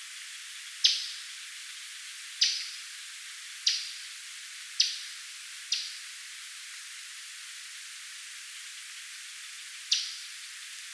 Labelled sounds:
Evergreen Forest Warbler (Bradypterus lopezi)
- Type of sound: call